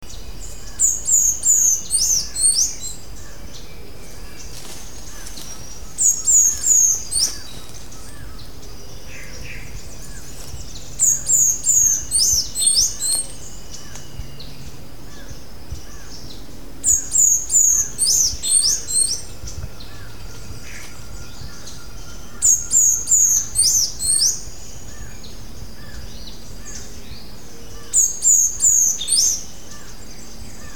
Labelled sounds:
Chestnut-headed Tanager (Thlypopsis pyrrhocoma)
- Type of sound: song
- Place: Parque Estadual Mata dos Godoy, Londrina, Parana, Brazil
- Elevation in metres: 600
- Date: 2010-09-17 9:24